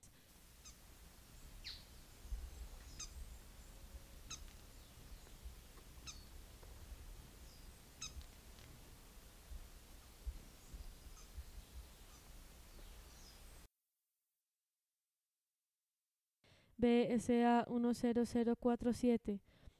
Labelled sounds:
Buff-winged Starfrontlet (Coeligena lutetiae)
- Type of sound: call
- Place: La Cristalina, Aranzazu, Caldas, Colombia
- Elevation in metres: 3300
- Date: 2002-02-21